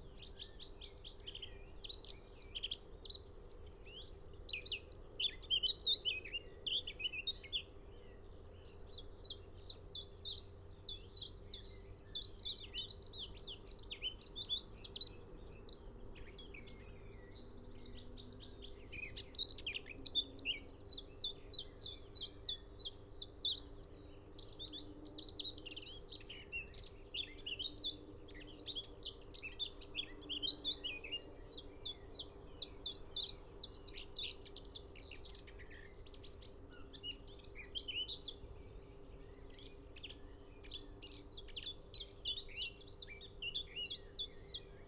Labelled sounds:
Eurasian Blackcap (Sylvia atricapilla)
- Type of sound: song